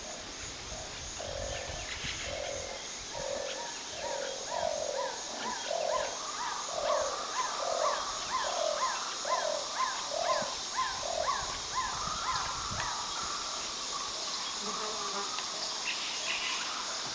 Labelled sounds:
Scarlet-crowned Barbet (Capito aurovirens)
- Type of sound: alarm call
- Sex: female, male
- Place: Uarini, State of Amazonas, Brazil
- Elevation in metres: 40
- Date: 2018-04-04 08:00